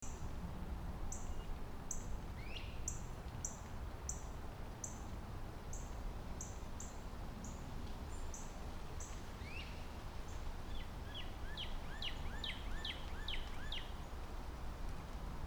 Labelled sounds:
Northern Cardinal (Cardinalis cardinalis)
- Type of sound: call
- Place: Oyster Bay (near Lattingtown), Nassau, New York, United States
- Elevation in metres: 10
- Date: 2013-07-12 05:30